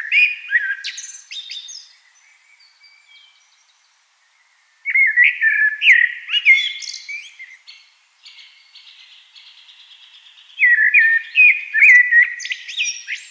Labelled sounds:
Common Blackbird (Turdus merula)
- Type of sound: song